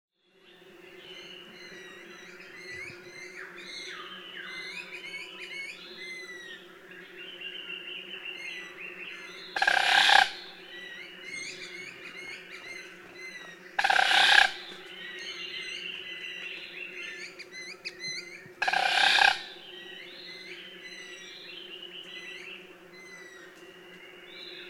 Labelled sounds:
African Broadbill (Smithornis capensis)